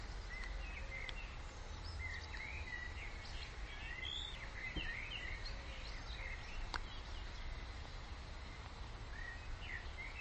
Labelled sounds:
Common Blackbird (Turdus merula)
- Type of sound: song
- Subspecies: merula
- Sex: male
- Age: adult
- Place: Gmina Kęty (near Kęty), Powiat oświęcimski, Małopolskie, Poland
- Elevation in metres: 280
- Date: 2021-05-20 18:33